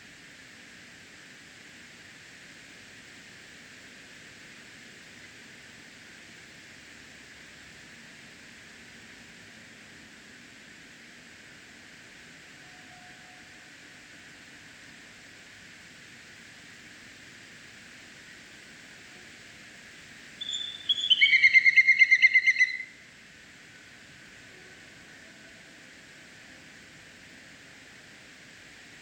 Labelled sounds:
Little Grebe (Tachybaptus ruficollis)